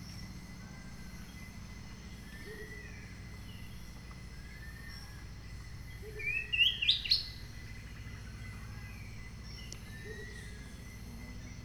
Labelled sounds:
Grey-throated Leaftosser (Sclerurus albigularis)
- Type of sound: song